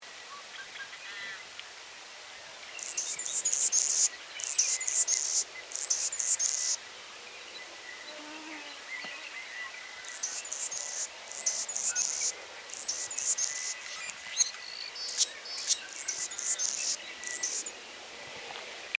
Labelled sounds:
Anna's Hummingbird (Calypte anna)
- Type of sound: song
- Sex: male
- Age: adult
- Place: Farm Units, Cibola National Wildlife Refuge, La Paz County, Arizona, United States
- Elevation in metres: 70
- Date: 2020-04-16 07:00
- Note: About 5m away